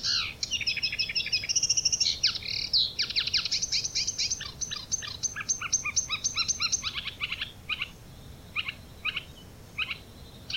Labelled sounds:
Marsh Warbler (Acrocephalus palustris)
- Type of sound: song